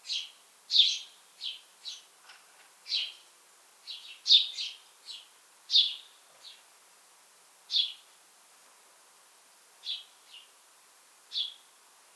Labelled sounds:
House Sparrow (Passer domesticus)
- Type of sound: song